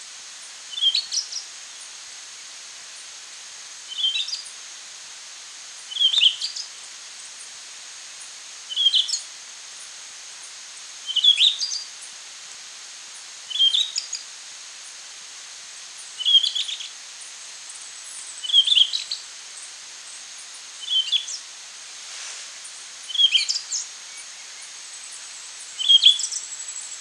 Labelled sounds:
Chiguanco Thrush (Turdus chiguanco)